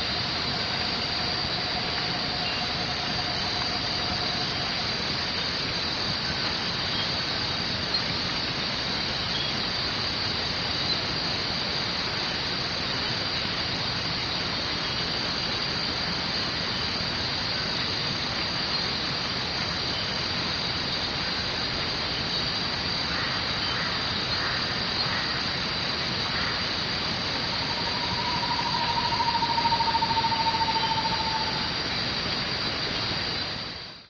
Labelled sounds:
Foothill Screech Owl (Megascops roraimae)
- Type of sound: song